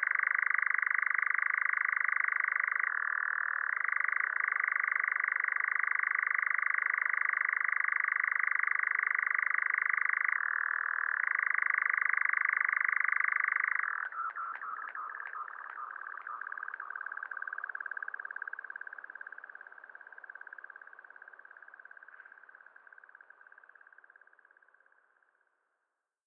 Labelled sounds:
European Nightjar (Caprimulgus europaeus)
- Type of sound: song